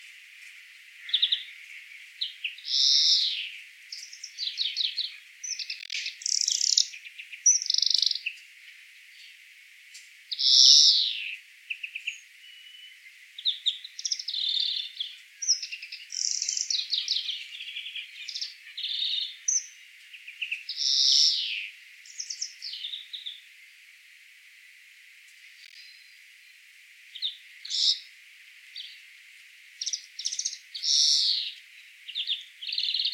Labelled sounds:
European Greenfinch (Chloris chloris)
- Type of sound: song
- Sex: male
- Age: adult
- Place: COMINES-WARNETON, Comines, Jardin, HAINAUT, WALLONIE., Belgium
- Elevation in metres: 20
- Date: 2022-03-21 15:00
- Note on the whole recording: Parabole artisanale et ZOOM H4n. AUDACITY : vu le bruit de fond insupportable Filtre Passe-haut à 2 KHz et 48 dB / et Réduction du bruit de fond